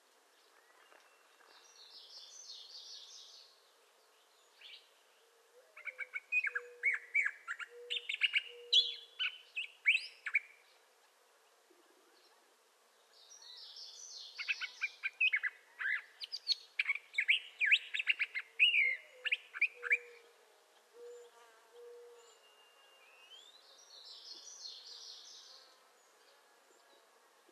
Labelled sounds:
Curve-billed Thrasher (Toxostoma curvirostre)